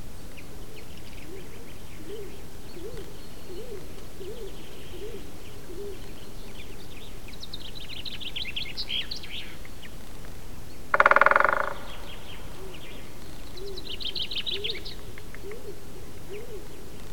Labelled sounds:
Great Spotted Woodpecker (Dendrocopos major)
- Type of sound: drumming